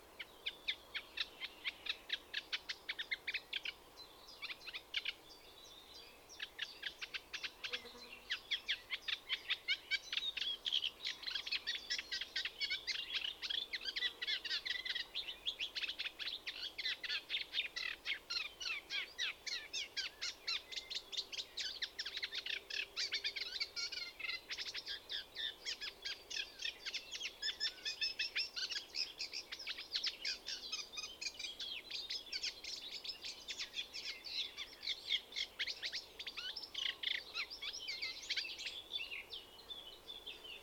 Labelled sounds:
Eurasian Reed Warbler (Acrocephalus scirpaceus)
- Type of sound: song
- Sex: male
- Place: Bernissart, Hainaut, Wallonie, Belgium
- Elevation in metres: 30
- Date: 2020-05-30 09:30
- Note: Quite fun to record this scirpaceus in my garden, stayed 2 days. A bit windy from E. HP Filter 1000Hz, -6dB. Telinga Pro 5 + Mixpre 3